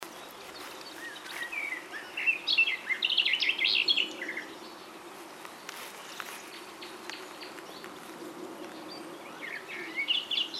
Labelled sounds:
Garden Warbler (Sylvia borin)
- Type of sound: song
- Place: Castricum, Castricum, Noord-Holland, Netherlands
- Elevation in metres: 10
- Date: 2021-05-02 11:21